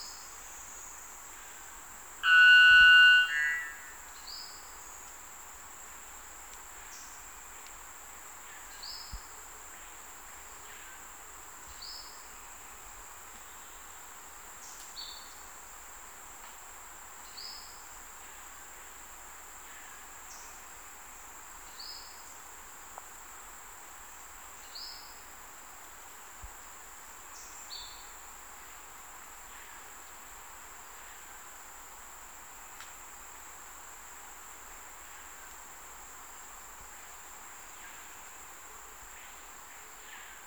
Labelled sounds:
White Bellbird (Procnias albus)
- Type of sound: song